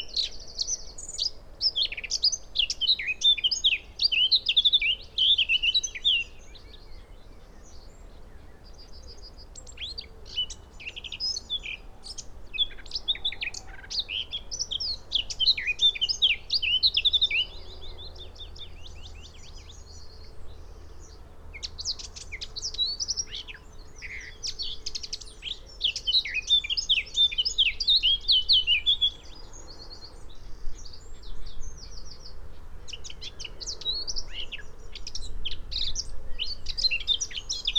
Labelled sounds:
Eurasian Blackcap (Sylvia atricapilla)
- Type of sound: song